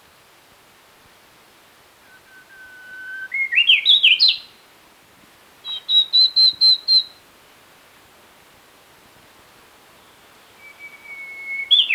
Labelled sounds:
Philippine Bush Warbler (Horornis seebohmi)
- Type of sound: call, song
- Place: Luzon; Mt. Polis, Philippines
- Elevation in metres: 1900
- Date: 1985-03-03 08:40
- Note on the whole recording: In tall, dense bushes and grasses, on steep slope near summit of pass